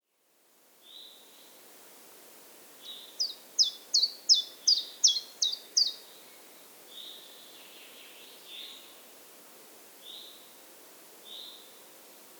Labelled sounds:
Common Chiffchaff (Phylloscopus collybita)
- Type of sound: song
- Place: Gmina Wyry (near Wyry), Powiat mikołowski, Śląskie, Poland
- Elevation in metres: 260
- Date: 2021-04-20 16:42